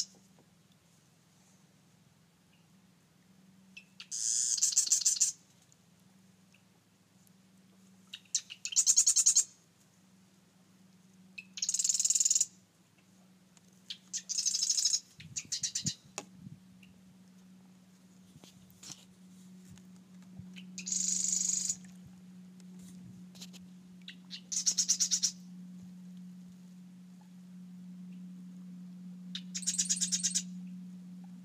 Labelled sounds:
Marsh Wren (Cistothorus palustris)
- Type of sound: song